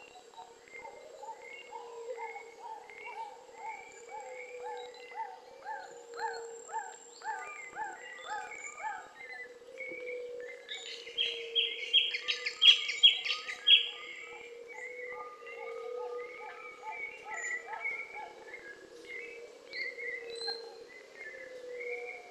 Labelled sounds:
Black-tailed Trogon (Trogon melanurus)
- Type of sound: song